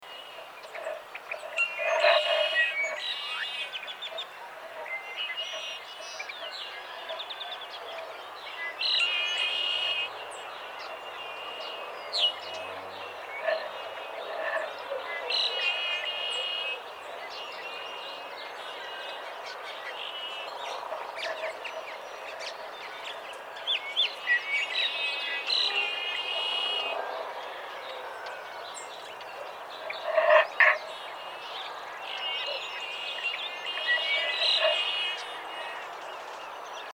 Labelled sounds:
Red-winged Blackbird (Agelaius phoeniceus)
- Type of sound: song
- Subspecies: gubernator
- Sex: male
- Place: Laguna Chiconahuapan, Mexico
- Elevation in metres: 2600
- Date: 2015-03-15 06:56